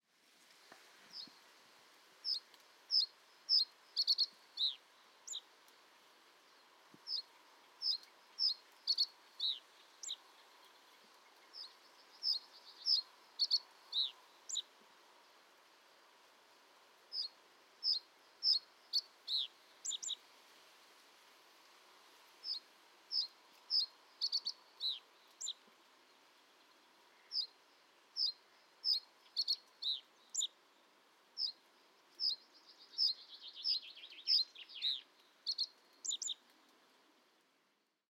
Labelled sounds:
Common Reed Bunting (Emberiza schoeniclus)
- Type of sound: song
- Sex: male
- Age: adult
- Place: Alhagen våtmark, Nynäshamn, Södermanland, Sweden
- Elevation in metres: 20
- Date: 2022-06-04 11:30
- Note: Male on breeding territtory